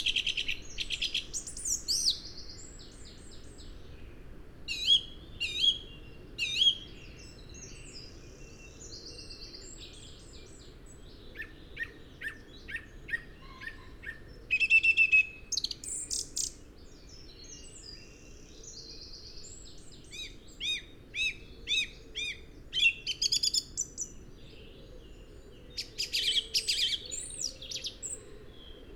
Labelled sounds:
Song Thrush (Turdus philomelos)
- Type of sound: song